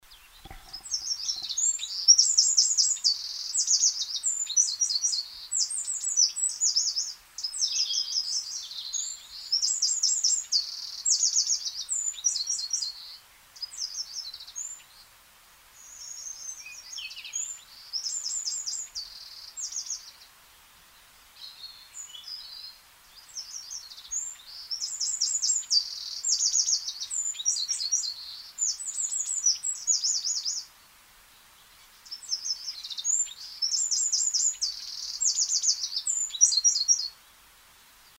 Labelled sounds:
Eurasian Wren (Troglodytes troglodytes)
- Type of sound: song
- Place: Ervedal, Avis, Portalegre, Portugal
- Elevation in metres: 200
- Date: 2015-10-08 08:00